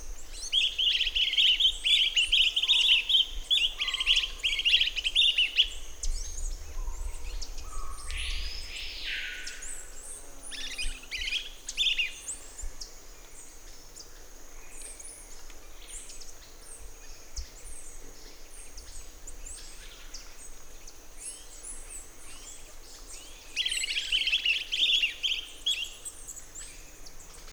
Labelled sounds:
Yellow-throated Flycatcher (Conopias parvus)
- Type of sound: song